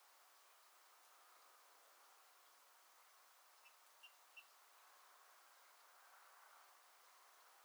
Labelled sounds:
Water Rail (Rallus aquaticus)
- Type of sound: nocturnal flight call
- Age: adult
- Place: Ribble Valley District (near Mellor), Lancashire, England, United Kingdom
- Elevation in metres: 190
- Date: 2024-04-02 01:23
- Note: Noise reduction and High-pass filter applied